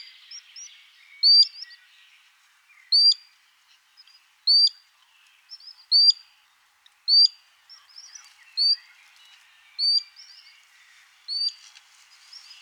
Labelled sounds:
Common Sandpiper (Actitis hypoleucos)